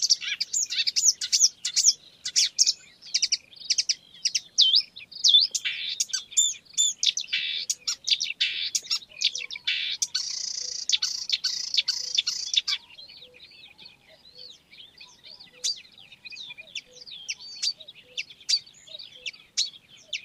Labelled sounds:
Marsh Warbler (Acrocephalus palustris)
- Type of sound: song